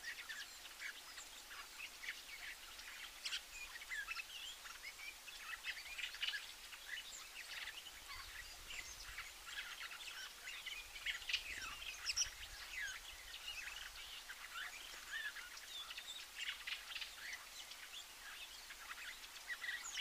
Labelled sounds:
Redwing (Turdus iliacus)